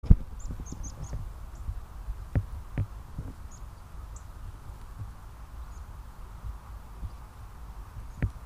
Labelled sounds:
Meadow Pipit (Anthus pratensis)
- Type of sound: flight call
- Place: charca de diego puertas, los palacios, sevilla, andalucía, Spain
- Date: 2014-11-16